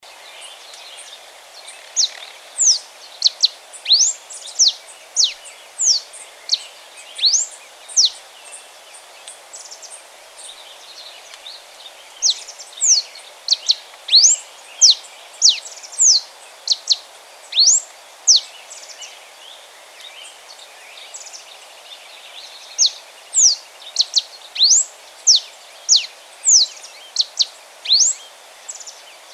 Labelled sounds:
Ringed Warbling Finch (Microspingus torquatus)
- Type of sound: flight call, song
- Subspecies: torquatus
- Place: Cotacajes, Ayopaya, Cochabamba Department, Bolivia
- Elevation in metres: 2200
- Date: 2000-02-23 06:30